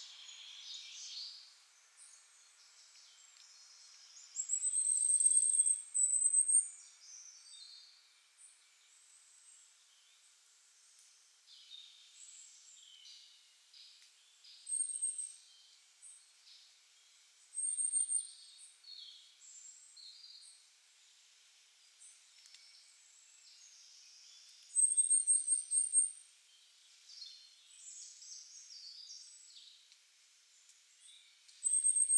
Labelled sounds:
Common Firecrest (Regulus ignicapilla)